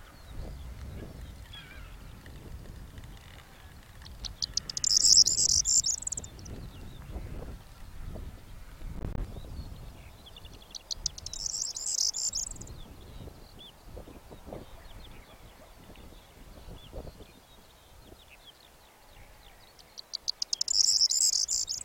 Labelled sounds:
Corn Bunting (Emberiza calandra)
- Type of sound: song